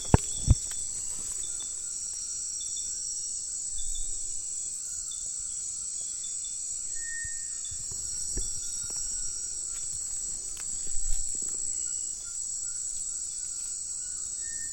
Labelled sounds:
Cinereous Tinamou (Crypturellus cinereus)
- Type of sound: song
- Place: Vereda Paraiso Villagarzón, Putumayo, Colombia
- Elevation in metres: 340
- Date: 2014-09-17 18:00